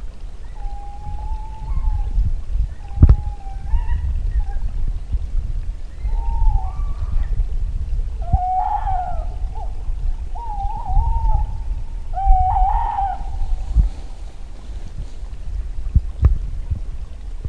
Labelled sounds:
Tawny Owl (Strix aluco)